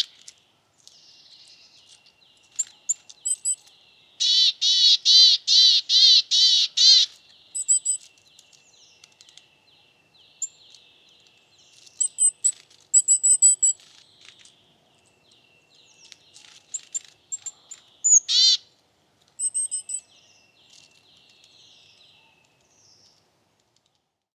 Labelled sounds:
Willow Tit (Poecile montanus)